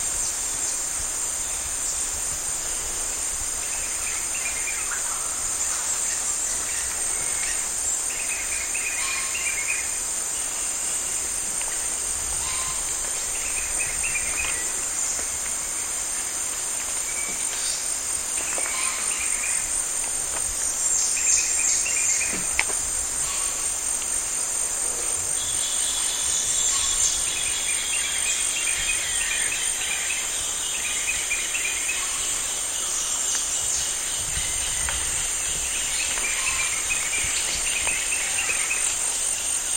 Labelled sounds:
Northern Golden Bulbul (Hypsipetes longirostris)
- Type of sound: song